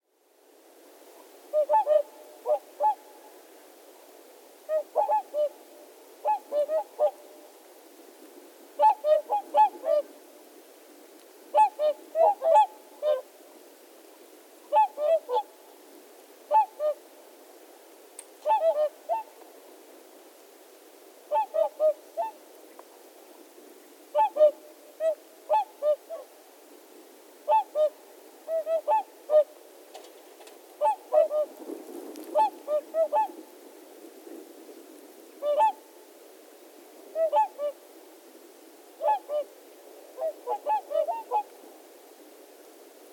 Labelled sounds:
Whooper Swan (Cygnus cygnus)
- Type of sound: alarm call, call
- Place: Ruotila, Kouvola, Kymenlaakso, Finland
- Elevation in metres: 30
- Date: 2020-02-28 14:35